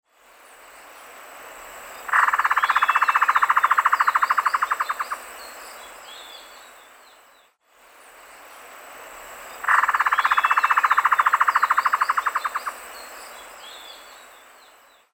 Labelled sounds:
Great Antshrike (Taraba major)
- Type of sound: call
- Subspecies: transandeanus
- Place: Esmeraldas: Playa de Oro, village and vicinity, Río Santiago, Ecuador
- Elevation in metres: 60
- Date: 1997-02-18